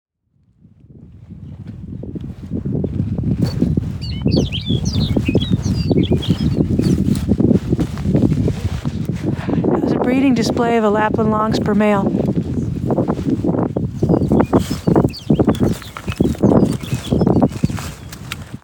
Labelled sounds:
Lapland Longspur (Calcarius lapponicus)
- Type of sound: song
- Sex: male
- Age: adult
- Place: Nome River Mouth, Nome Census Area, Alaska, United States
- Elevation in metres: 0
- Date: 2023-06-01 18:32
- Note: windy